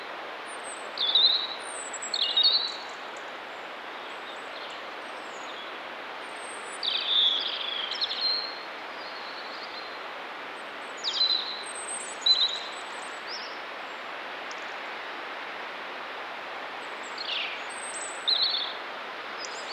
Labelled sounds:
European Robin (Erithacus rubecula)
- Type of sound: song
- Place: Île-de-Sein, Finistère, Bretagne, France
- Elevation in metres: 0
- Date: 2019-10-07 09:00